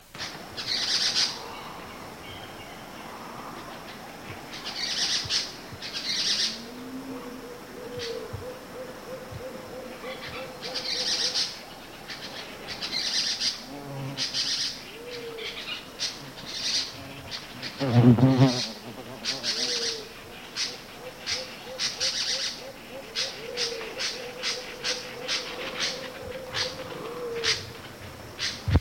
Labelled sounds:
White-tailed Monarch (Symposiachrus leucurus)
- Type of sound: call
- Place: Kai Besar, Indonesia
- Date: 1998-03-24
- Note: Previously published on AVoCet as AV5304. Certainty: 100%. ID determined by: seen. GPS: Estimate from Google Earth. Habitat: forest